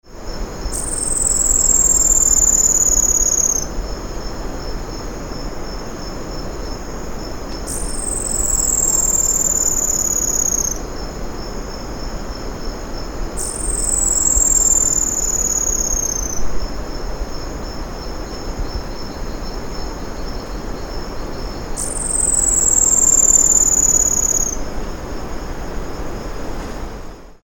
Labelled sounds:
Black-throated Brilliant (Heliodoxa schreibersii)
- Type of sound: song
- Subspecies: whitelyana
- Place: Cumbre Garrafón, Cusco, Peru
- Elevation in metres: 800
- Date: 2008-06-01 16:00